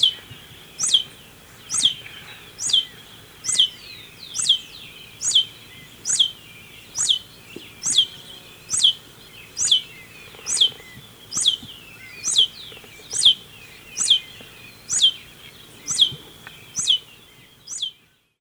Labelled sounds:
Hooded Mountain Tanager (Buthraupis montana)
- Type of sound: dawn song